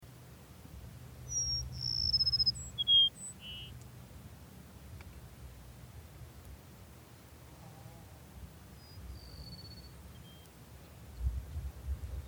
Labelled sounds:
Cassin's Sparrow (Peucaea cassinii)
- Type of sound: song
- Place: Comanche National Grassland (near Pritchett), Baca County, Colorado, United States
- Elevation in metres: 1500
- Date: 2013-05-26 09:06
- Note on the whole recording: Probably same individual as in XC172649. Typical song given from atop yucca stem. Noise filtered below 60 Hz. Habitat is semi-arid grassland and scrub